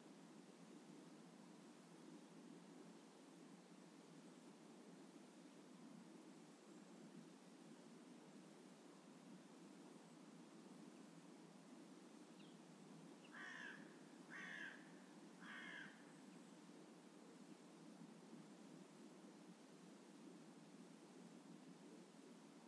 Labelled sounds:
Carrion Crow (Corvus corone)